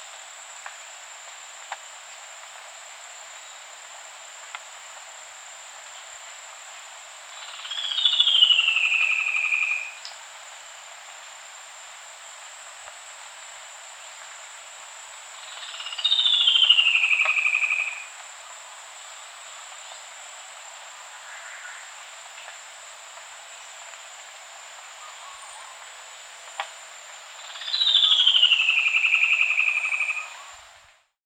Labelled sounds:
Point-tailed Palmcreeper (Berlepschia rikeri)